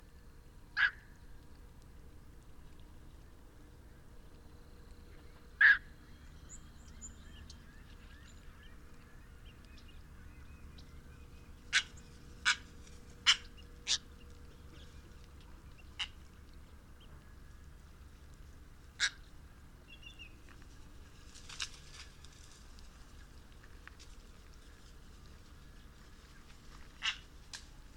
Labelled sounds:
Yellow-crowned Night Heron (Nyctanassa violacea)
- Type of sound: call, flight call
- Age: adult
- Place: Topolobampo, Ahome, Sinaloa, Mexico
- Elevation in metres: 0
- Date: 2020-03-03 08:30